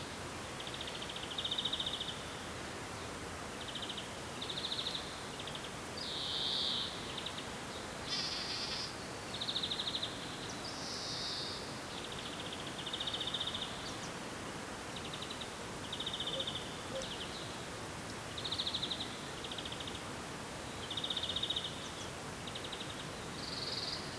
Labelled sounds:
European Greenfinch (Chloris chloris)